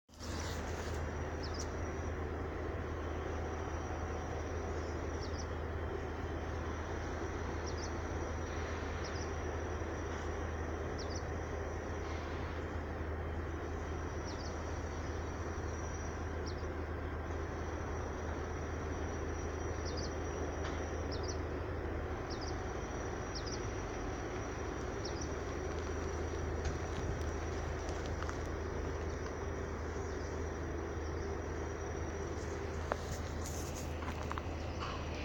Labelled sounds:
Hume's Leaf Warbler (Phylloscopus humei)
- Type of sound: call
- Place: Gmina Czarnków (near Czarnków), Powiat czarnkowsko-trzcianecki, Wielkopolskie, Poland
- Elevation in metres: 40
- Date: 2020-12-17 09:16